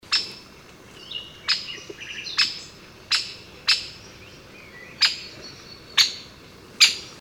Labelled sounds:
Great Spotted Woodpecker (Dendrocopos major)
- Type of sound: call
- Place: Torrent de Masquefa, Spain
- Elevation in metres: 180
- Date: 2017-04-30 08:30